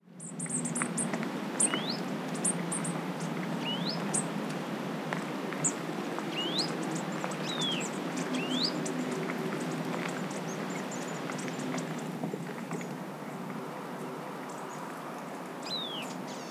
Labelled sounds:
Hutton's Vireo (Vireo huttoni)
- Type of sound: call, song
- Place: Burleigh Murray State Park, Half Moon Bay, San Mateo County, California, United States
- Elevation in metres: 90
- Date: 2018-02-24 12:15